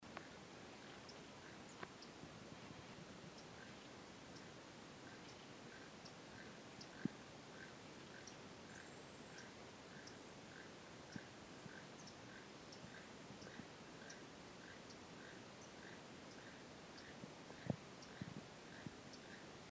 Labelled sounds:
MacGillivray's Warbler (Geothlypis tolmiei)
- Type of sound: call
- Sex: male
- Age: adult
- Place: Balboa, Santiago, San Ramón, Provincia de Alajuela, Costa Rica
- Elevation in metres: 1300
- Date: 2020-12-31 09:30